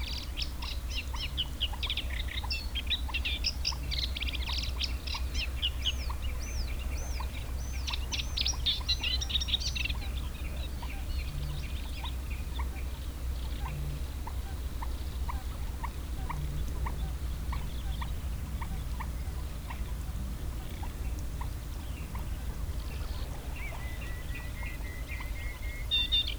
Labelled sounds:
Moustached Warbler (Acrocephalus melanopogon)
- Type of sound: song